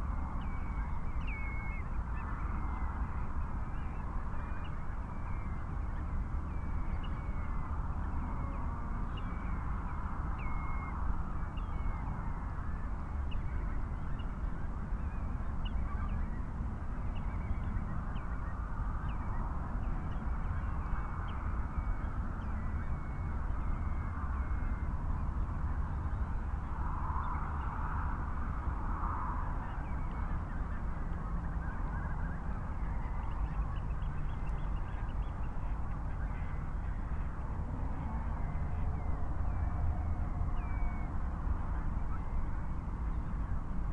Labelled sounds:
Pink-footed Goose (Anser brachyrhynchus)